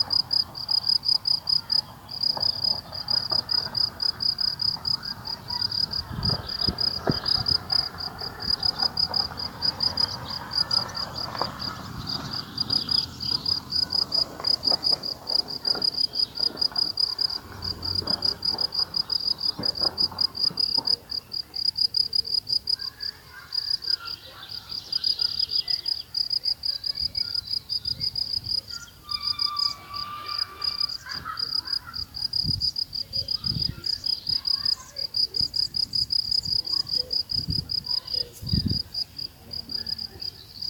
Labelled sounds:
Field Cricket (Gryllus campestris)
- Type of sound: courtship song